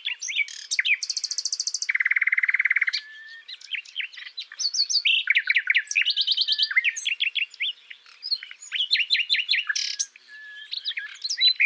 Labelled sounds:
Common Nightingale (Luscinia megarhynchos)
- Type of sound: song